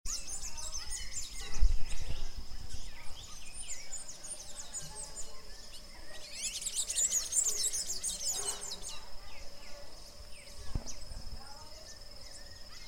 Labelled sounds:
Palm Tanager (Thraupis palmarum)
- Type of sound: call
- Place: San Vicente de Chucurí, Santander, Colombia
- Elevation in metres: 1600
- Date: 2015-01-23 08:30